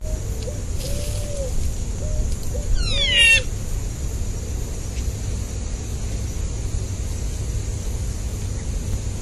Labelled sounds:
Plush-crested Jay (Cyanocorax chrysops)
- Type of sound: song
- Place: Departamento de Salto- Parque Martín José, Uruguay
- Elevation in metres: 20
- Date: 2011-03-09 09:30